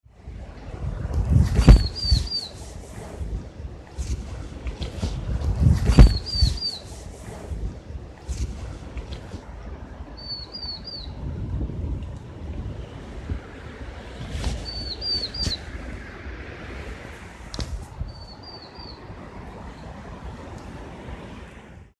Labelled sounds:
Vinous-throated Parrotbill (Sinosuthora webbiana)
- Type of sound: call
- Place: Xinfeng Township, Hsinchu County, Taiwan Province, Taiwan
- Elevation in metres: 5
- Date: 2018-12-08 15:30
- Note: 有 除噪、縮短鳴聲與鳴聲的間距 羽色應該是淡褐色。 持續鳴叫到飛離約三十秒的時間,距離人約1.5公尺的樹枝飛動有活力。